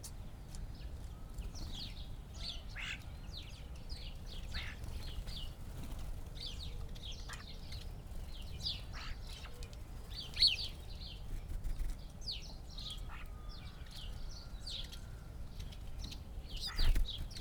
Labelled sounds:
Common Starling (Sturnus vulgaris)
- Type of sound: call